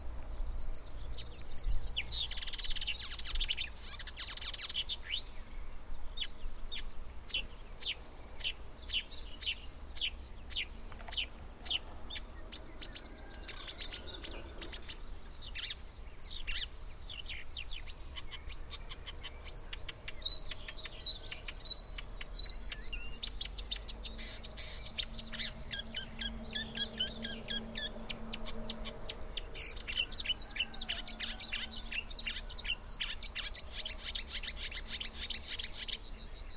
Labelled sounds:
Marsh Warbler (Acrocephalus palustris)
- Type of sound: Song